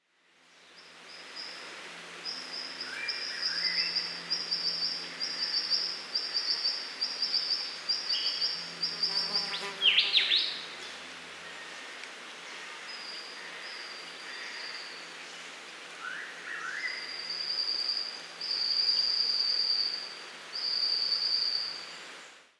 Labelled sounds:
White-throated Honeyeater (Melithreptus albogularis)
- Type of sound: song
- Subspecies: albogularis
- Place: Koah, Queensland, Australia
- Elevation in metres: 420
- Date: 2013-11-06 09:30